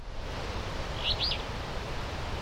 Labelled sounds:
Alder Flycatcher (Empidonax alnorum)
- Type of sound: song
- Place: Châteauguay, Canada
- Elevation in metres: 30
- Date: 2015-05-20 10:00